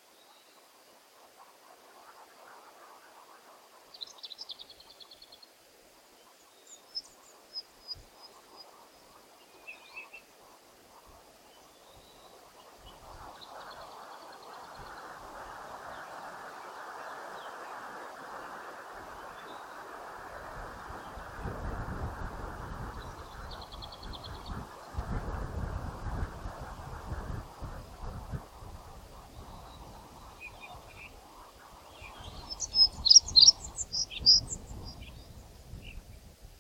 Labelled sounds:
Semicollared Flycatcher (Ficedula semitorquata)
- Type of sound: song